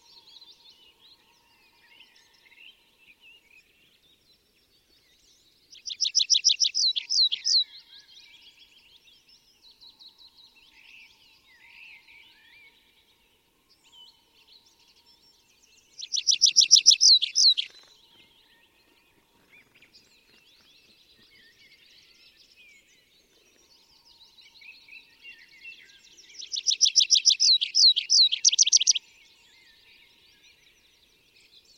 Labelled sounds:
Tree Pipit (Anthus trivialis)
- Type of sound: song